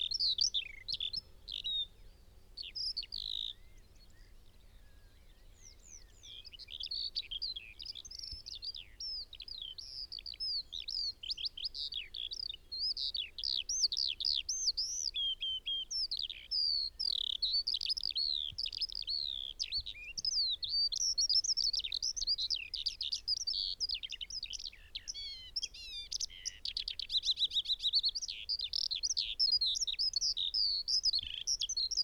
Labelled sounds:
Eurasian Skylark (Alauda arvensis)
- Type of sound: song